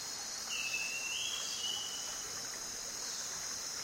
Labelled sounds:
Northern Schiffornis (Schiffornis veraepacis)
- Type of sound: song
- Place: Chile, South of SiksaTingni, Honduras
- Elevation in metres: 150
- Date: 2017-05-13 07:00